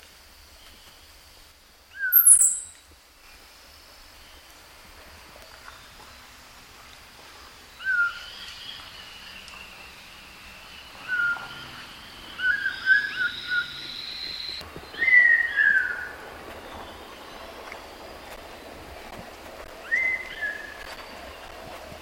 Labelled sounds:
Piping Crow (Corvus typicus)
- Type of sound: call
- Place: Lore Lindu National Park, Sulawesi, Indonesia
- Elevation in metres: 1900
- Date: 2013-09-29 11:30